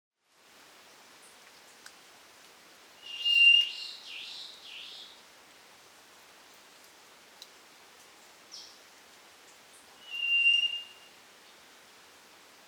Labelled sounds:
Black Pitohui (Melanorectes nigrescens)
- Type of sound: call
- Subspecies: meeki
- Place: Bilbilokabip, Ok Tedi headwaters, Western Province, Papua New Guinea
- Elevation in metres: 1800
- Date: 2013-02-19 15:40